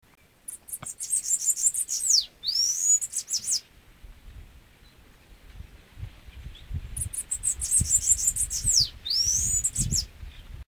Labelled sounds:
Bananaquit (Coereba flaveola)
- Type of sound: song
- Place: Pão de Açúcar, Alagoas, Brazil
- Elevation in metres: 90
- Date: 2013-03-02 07:00